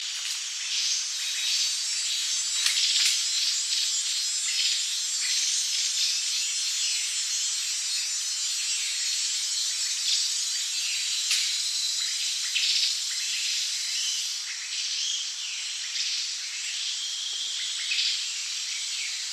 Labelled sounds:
Cinereous Antshrike (Thamnomanes caesius)
- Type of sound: call
- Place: Kourou, Eaux-Claires, French Guiana
- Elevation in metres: 10
- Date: 2018-03-20 10:00